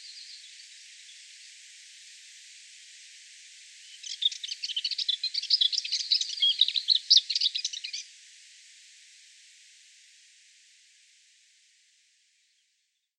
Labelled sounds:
Eastern Subalpine Warbler (Curruca cantillans)
- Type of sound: song